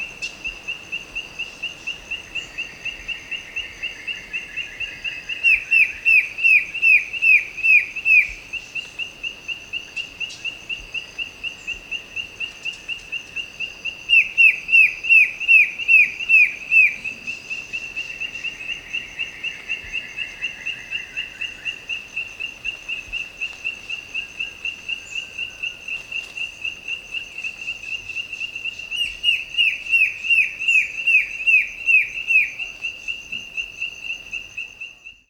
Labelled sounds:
Black-headed Antbird (Percnostola rufifrons)
- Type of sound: song